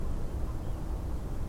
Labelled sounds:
Little Ringed Plover (Charadrius dubius)
- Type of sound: nocturnal flight call
- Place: Fléron, Liège, Wallonie, Belgium
- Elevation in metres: 200
- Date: 2022-03-22 02:45